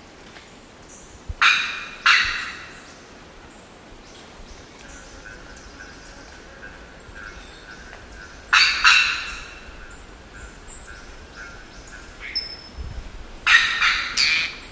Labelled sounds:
Bearded Bellbird (Procnias averano)
- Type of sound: song